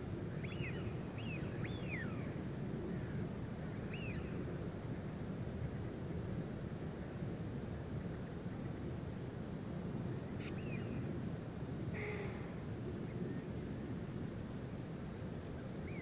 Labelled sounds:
Redwing (Turdus iliacus)
- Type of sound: nocturnal flight call